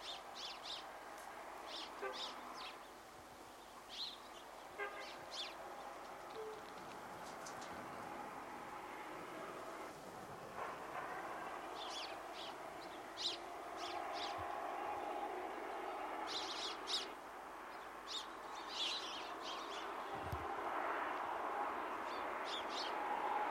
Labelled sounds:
Spanish Sparrow (Passer hispaniolensis)
- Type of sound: call